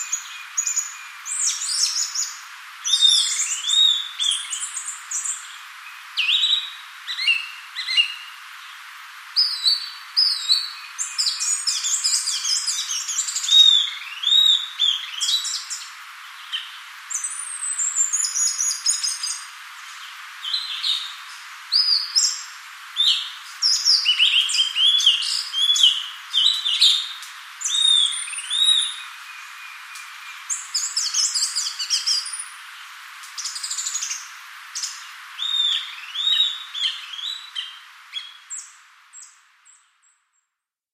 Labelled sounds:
Yellow-legged Thrush (Turdus flavipes)
- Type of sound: song